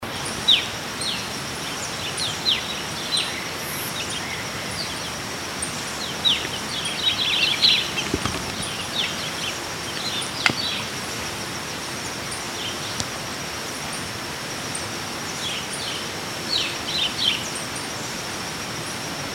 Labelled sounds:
Grey-throated White-eye (Zosterops rendovae)
- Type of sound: call
- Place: Baranaigasi Ridge, Makira, Solomon Islands
- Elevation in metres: 900
- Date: 2006-12-03 07:30
- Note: Seen? Tape ref. A 569-579